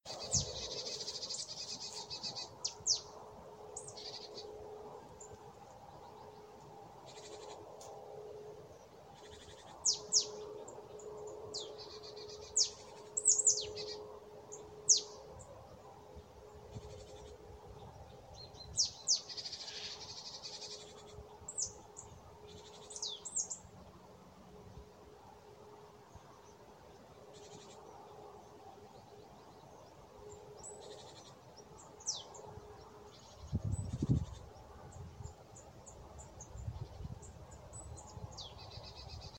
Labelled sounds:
Marsh Tit (Poecile palustris)
- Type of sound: alarm call, call
- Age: adult
- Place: Gundinci, Općina Gundinci, Brodsko-posavska županija, Croatia
- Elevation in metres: 90
- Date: 2021-09-25 08:30
- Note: A pair foraging on sunflower seeds